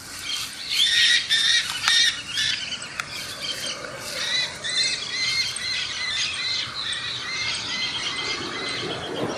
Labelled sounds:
Aplomado Falcon (Falco femoralis)
- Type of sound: alarm call, flight call, song
- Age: adult
- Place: Setor Samambaia, mata seca, perto da UFG-Agronomia, Goiânia-Goiás, Brazil
- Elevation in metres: 750
- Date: 2021-12-08 8:00